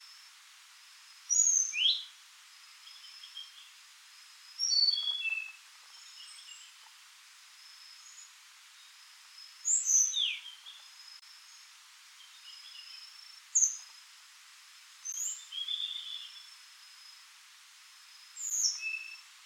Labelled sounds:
Sunda Blue Flycatcher (Cyornis caerulatus)
- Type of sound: call, song
- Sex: male
- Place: SAFE project, Sabah, Borneo, Malaysia
- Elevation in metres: 172
- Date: 2019-08-03 07:53
- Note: Recording taken in (supposedly) primary lowland dipterocarp forest in riparian habitat - contradicting the statement that this species would "avoid riparian habitats" given in the field guide Birds of Borneo (Myers, 2016). The bird was seen in the lower storey of the forest. Same individual as heard in recording XC512880